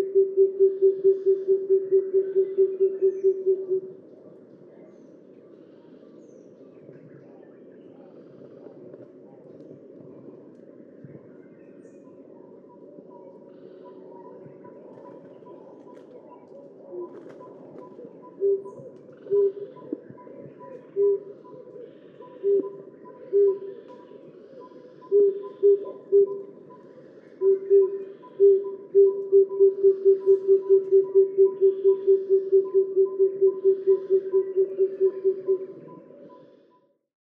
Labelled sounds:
Tambourine Dove (Turtur tympanistria)